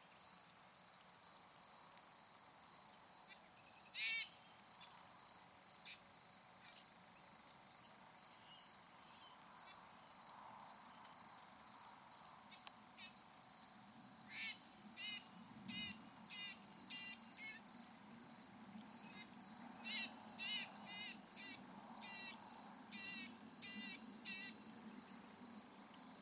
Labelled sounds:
Water Rail (Rallus aquaticus)